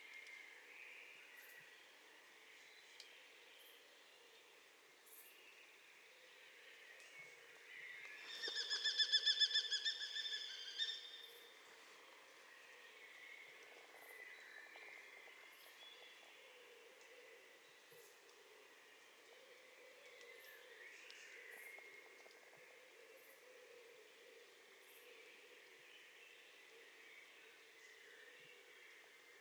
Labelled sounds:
Eurasian Hobby (Falco subbuteo)